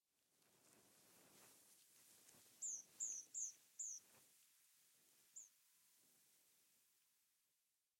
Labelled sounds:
Olive-backed Pipit (Anthus hodgsoni)
- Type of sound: call
- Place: Nanpu sea wall, Tangshan, Hebei, China
- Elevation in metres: 0
- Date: 2013-04-11 14:30
- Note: Call of migrant when flushed